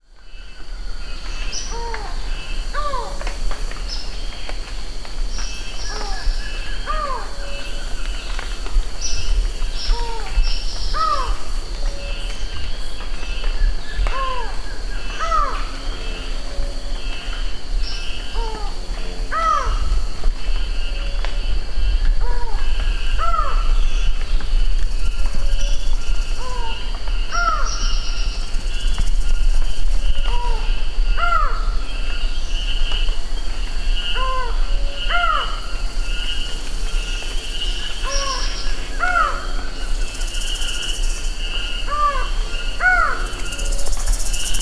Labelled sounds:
Lined Forest Falcon (Micrastur gilvicollis)
- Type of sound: song
- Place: Wild Sumaco Lodge, Cantón Archidona, Napo, Ecuador
- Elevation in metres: 1500
- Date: 2024-03-06 06:11